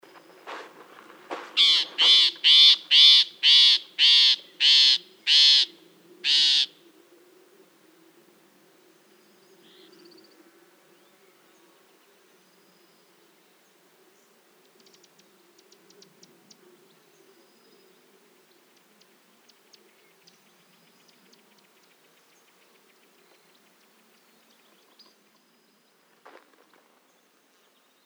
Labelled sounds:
Loggerhead Shrike (Lanius ludovicianus)
- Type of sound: call, song
- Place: Round Valley, Chiricahua Mountains, Cochise Co., Arizona, United States
- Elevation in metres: 1300
- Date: 2014-08-10 07:56
- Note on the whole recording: second recording of this individual; calling from the top of a tall, dead desert willow (Chilopsis), the most exposed perch around; migrant or winterer at this location; same individual as recorded earlier; flew off at the end of the recording after calling and then some song phrases after 4:45